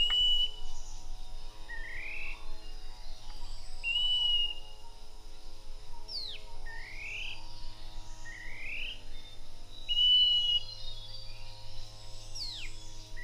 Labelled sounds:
Streaked Wren-Babbler (Gypsophila brevicaudata)
- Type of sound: call